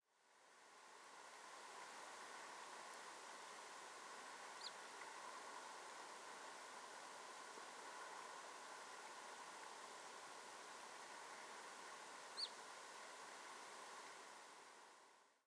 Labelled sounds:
Wood Sandpiper (Tringa glareola)
- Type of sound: nocturnal flight call
- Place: Robertsfors Ö, Robertsfors Municipality, Västerbottens län, Sweden
- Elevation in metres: 0
- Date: 2023-08-28 01:30